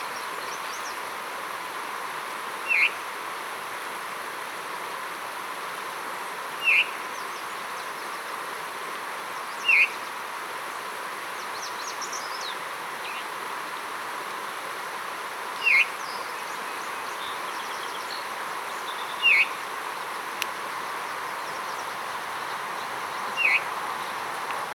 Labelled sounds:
Veery (Catharus fuscescens)
- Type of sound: call